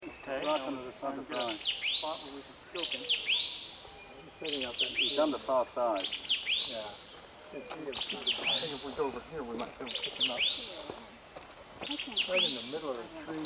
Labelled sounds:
Golden Cuckooshrike (Campochaera sloetii)
- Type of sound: song
- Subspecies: flaviceps
- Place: Boys Town Road, Kiunga, Western Province, Papua New Guinea
- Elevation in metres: 60
- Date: 1996-08-04
- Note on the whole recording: Last cut after playback. Reference: NG1: 1:19:40-1:19:50